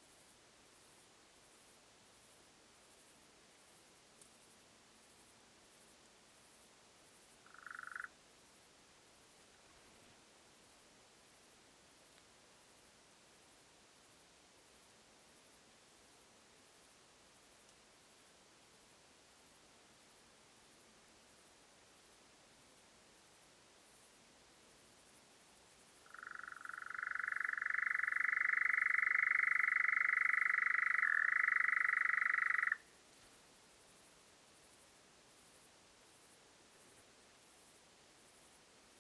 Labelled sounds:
European Nightjar (Caprimulgus europaeus)